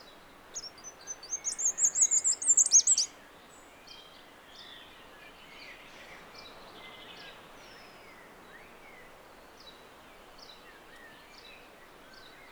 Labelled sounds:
Goldcrest (Regulus regulus)
- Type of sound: song